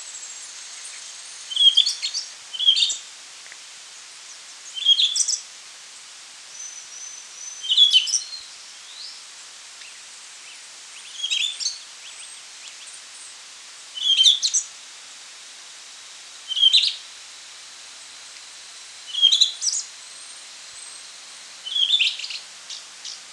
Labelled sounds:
Chiguanco Thrush (Turdus chiguanco)